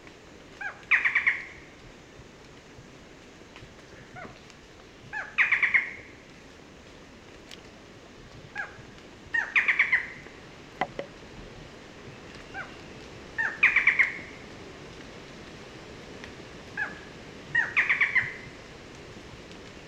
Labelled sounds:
Barred Forest Falcon (Micrastur ruficollis)
- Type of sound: call